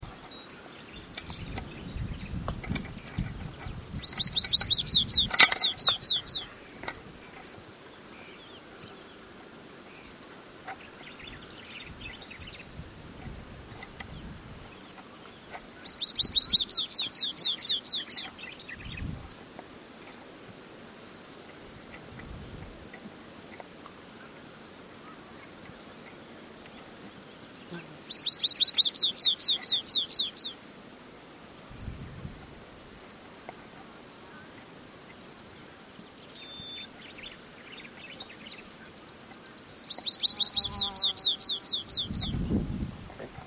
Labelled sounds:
Stripe-tailed Yellow Finch (Sicalis citrina)
- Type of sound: song
- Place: Mucugê, Bahia, Brazil
- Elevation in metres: 1000
- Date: 2014-01-19 16:30